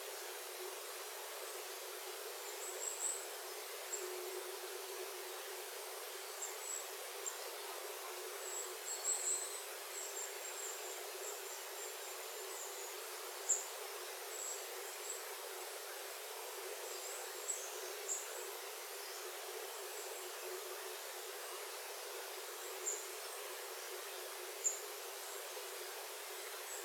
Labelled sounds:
Long-tailed Tit (Aegithalos caudatus)